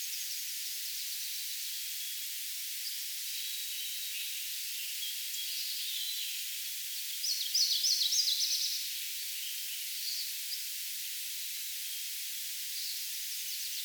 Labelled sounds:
Nashville Warbler (Leiothlypis ruficapilla)
- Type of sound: song
- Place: Surveyor Campground, Klamath Falls, Klamath County, Oregon, United States
- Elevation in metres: 1600
- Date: 2021-06-04 07:30